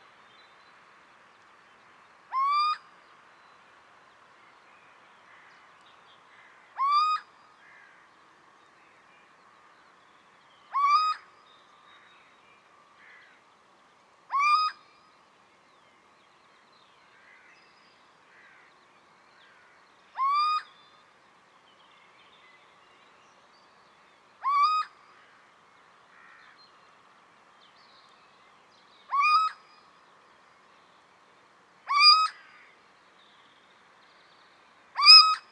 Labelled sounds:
Little Owl (Athene noctua)